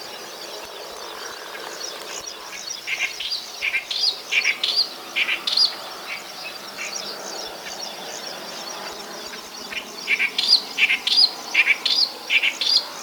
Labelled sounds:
Clamorous Reed Warbler (Acrocephalus stentoreus)
- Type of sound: song